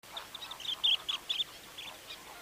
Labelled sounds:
Curlew Sandpiper (Calidris ferruginea)
- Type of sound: flight call
- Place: salinas de bonanza, sanlúcar de barrameda, cádiz, andalucía, Spain
- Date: 2016-08-07